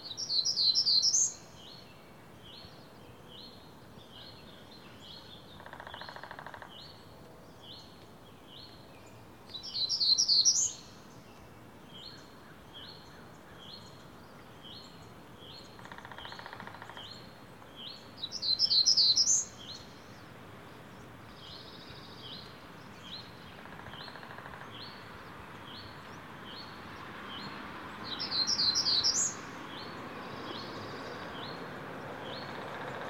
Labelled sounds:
Black-throated Grey Warbler (Setophaga nigrescens)
- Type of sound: song